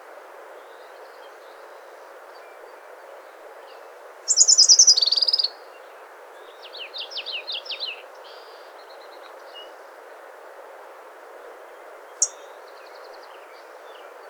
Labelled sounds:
Orange-crowned Warbler (Leiothlypis celata)
- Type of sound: song